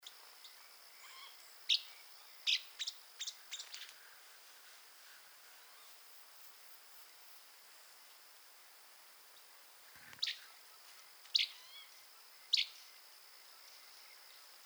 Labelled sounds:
American Grey Flycatcher (Empidonax wrightii)
- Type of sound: call, song
- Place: San Bernardino National Wildlife Refuge, Cochise County, Arizona, United States
- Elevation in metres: 1100
- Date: 2010-10-15 09:14
- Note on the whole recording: song phrases, probably used, like in most of the recordings from around here, as establishing a winter territory